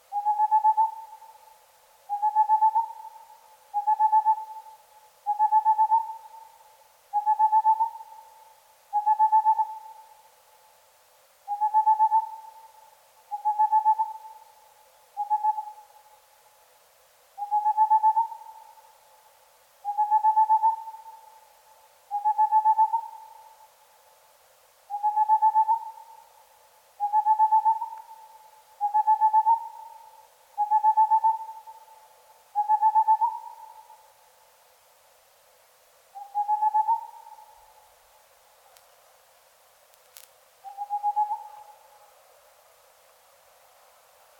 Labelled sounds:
Boreal Owl (Aegolius funereus)
- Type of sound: song